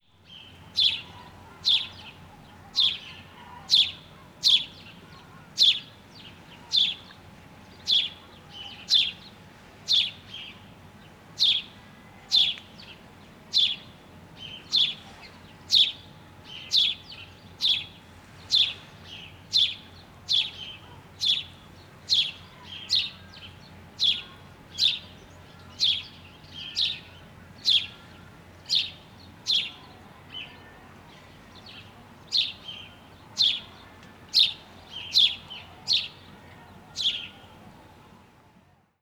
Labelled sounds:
House Sparrow (Passer domesticus)
- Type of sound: call
- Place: Marseille, Bouches-du-Rhône, Provence-Alpes-Côte d'Azur, France
- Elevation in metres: 10
- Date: 2015-04-25 08:30